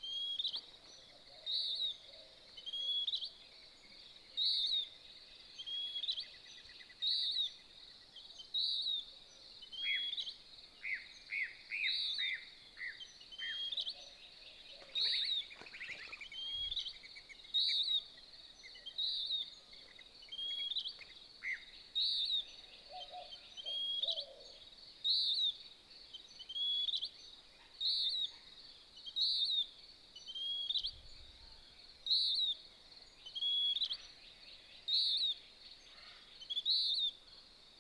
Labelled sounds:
Western Wood Pewee (Contopus sordidulus)
- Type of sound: dawn song